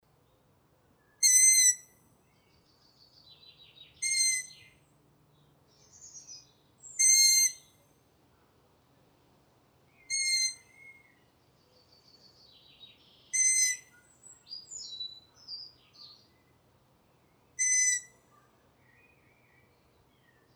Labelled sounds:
Long-eared Owl (Asio otus)
- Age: juvenile
- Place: Wallsend Swallow Pond (near Newcastle upon Tyne), Tyne and Wear, England, United Kingdom
- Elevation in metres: 60
- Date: 2014-06-10 20:00